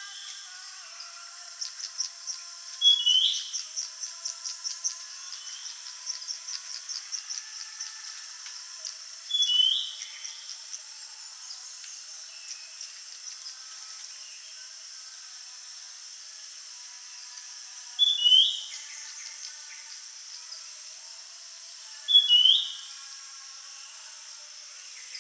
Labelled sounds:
Javan Black-capped Babbler (Pellorneum capistratum)
- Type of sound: song